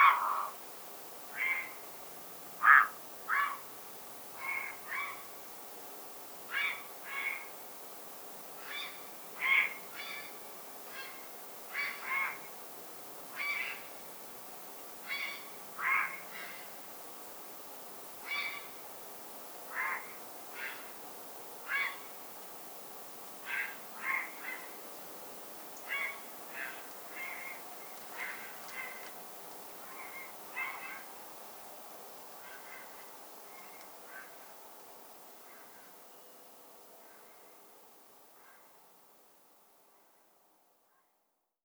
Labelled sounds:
Grey Heron (Ardea cinerea)
- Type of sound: nocturnal flight call